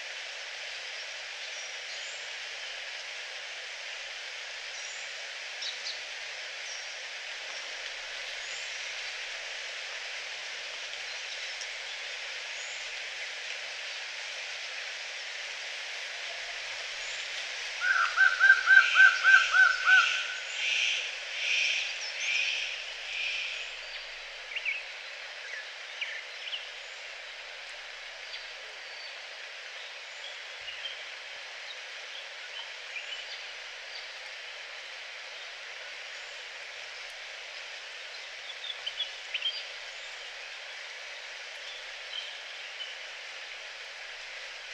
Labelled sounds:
Lesser Bird-of-paradise (Paradisaea minor)
- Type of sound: call